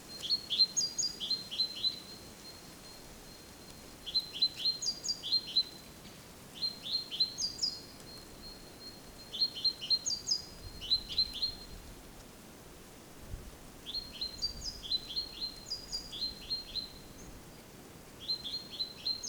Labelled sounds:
Great Tit (Parus major)
- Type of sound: song